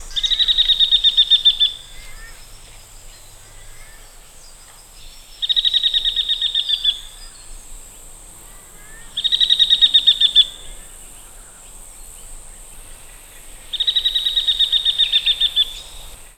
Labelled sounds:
Forest Kingfisher (Todiramphus macleayii)
- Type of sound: call
- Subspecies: incinctus
- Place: Landsborough, Sunshine Coast Regional, Queensland, Australia
- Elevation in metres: 30
- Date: 2015-11-21 18:00
- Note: Rapid trill calls